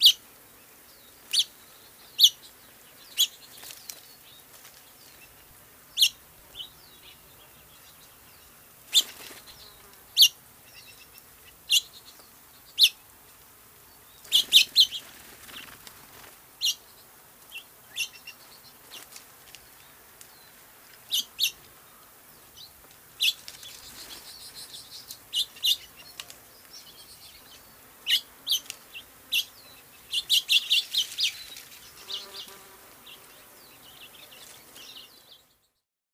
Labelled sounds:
House Finch (Haemorhous mexicanus)